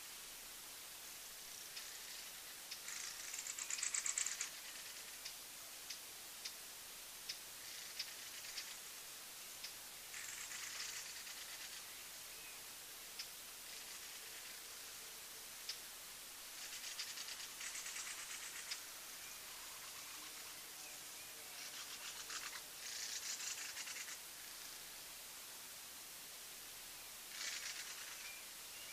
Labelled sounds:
Mistle Thrush (Turdus viscivorus)